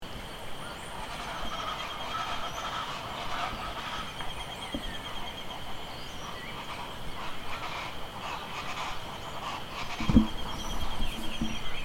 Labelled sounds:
Colombian Chachalaca (Ortalis columbiana)
- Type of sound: song
- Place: Heliconia, Antioquia, Colombia
- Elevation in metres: 1900
- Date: 2017-06-28 07:30
- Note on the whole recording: Probably same group as XC437271, but from 100 meters from that recording. Same habitat conditions. In this case closer